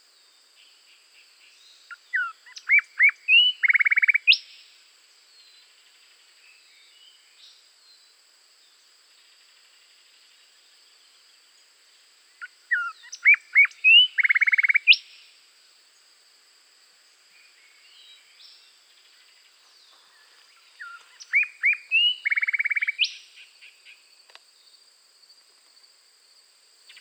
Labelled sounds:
Sinaloa Wren (Thryophilus sinaloa)
- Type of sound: song